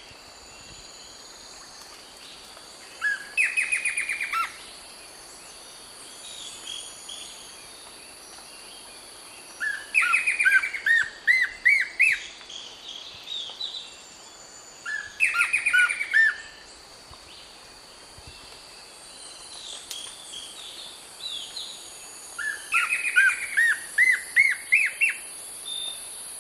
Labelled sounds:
Blackish Antbird (Cercomacroides nigrescens)
- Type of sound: song